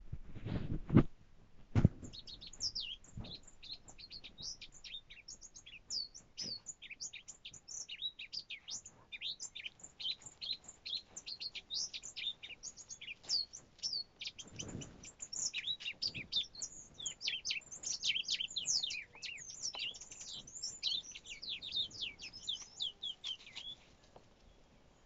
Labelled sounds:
Pale-naped Brushfinch (Atlapetes pallidinucha)
- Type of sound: song
- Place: Bogotá, Bogotá, Colombia
- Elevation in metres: 3100
- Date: 2020-07-18 06:00